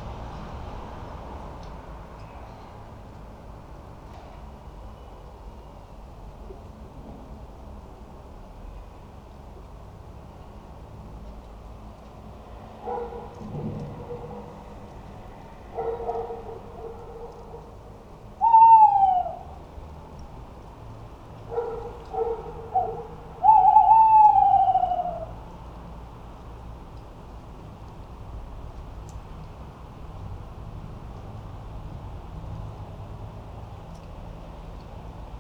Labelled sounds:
Tawny Owl (Strix aluco)
- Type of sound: song